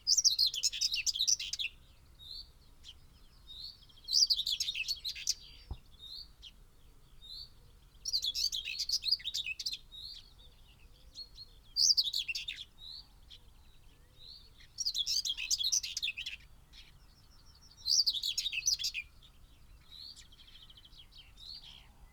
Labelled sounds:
Common Whitethroat (Curruca communis)
- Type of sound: song